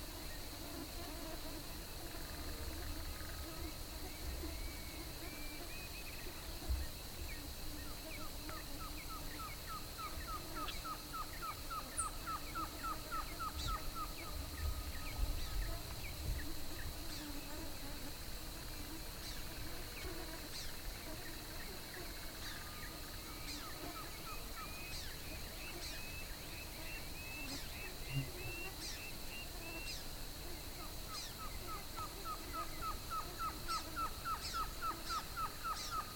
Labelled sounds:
Green-backed Trogon (Trogon viridis)